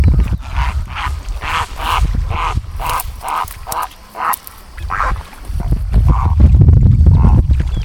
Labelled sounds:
Cocoi Heron (Ardea cocoi)
- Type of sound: flight call
- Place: Agronomia UFGO - Rio Meia Ponte/Córrego Samambaia., Brazil
- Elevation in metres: 800
- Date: 2019-06-24 05:00
- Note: AVE em tanques de alevinos - Piscicultura - Proximo ao Rio Meia Ponte . Agronomia UFGO